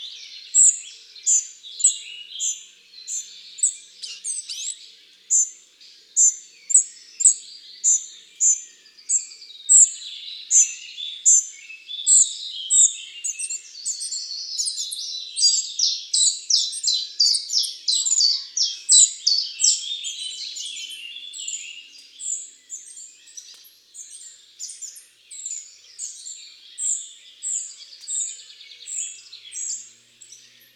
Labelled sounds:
Spotted Flycatcher (Muscicapa striata)
- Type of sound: song